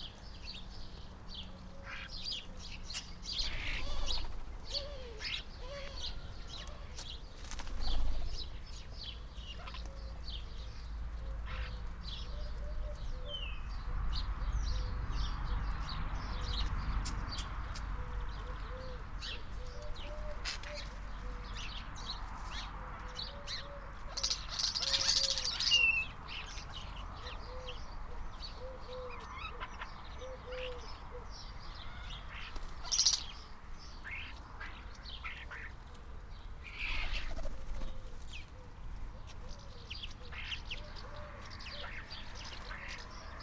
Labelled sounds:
Common Starling (Sturnus vulgaris)